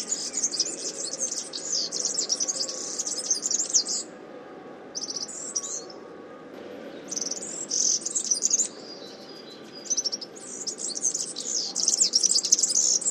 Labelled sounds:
European Serin (Serinus serinus)
- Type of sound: song